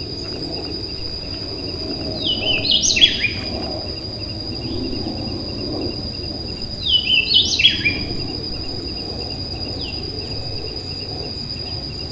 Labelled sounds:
Speckle-breasted Wren (Pheugopedius sclateri)
- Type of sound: song